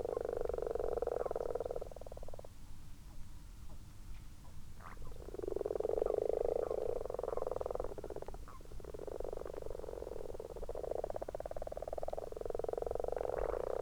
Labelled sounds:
Common Frog (Rana temporaria)
- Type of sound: advertisement call